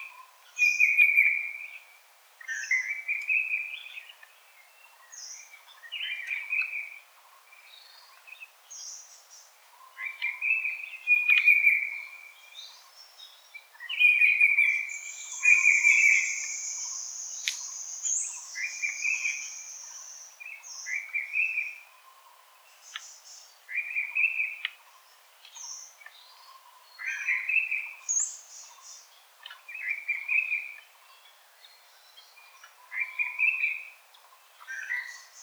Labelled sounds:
Banded Bay Cuckoo (Cacomantis sonneratii)
- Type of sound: song